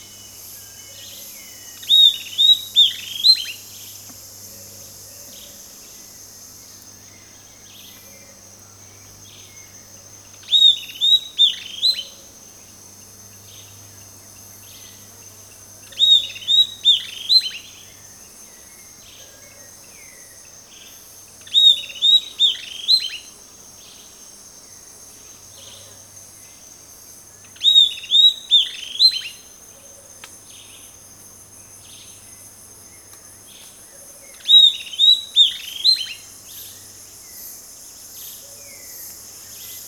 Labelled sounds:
Southern Antpipit (Corythopis delalandi)
- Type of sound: song